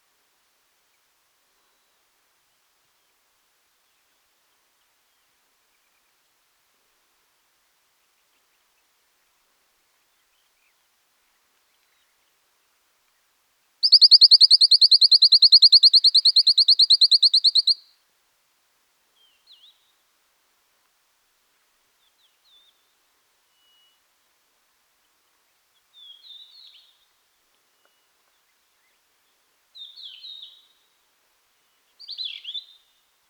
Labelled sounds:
Pleske's Ground Jay (Podoces pleskei)
- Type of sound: song